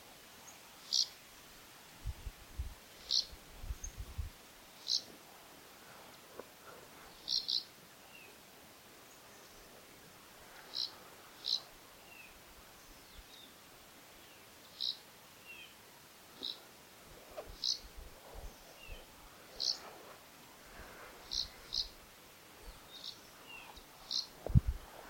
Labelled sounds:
Rufous-vented Yuhina (Yuhina occipitalis)
- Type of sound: call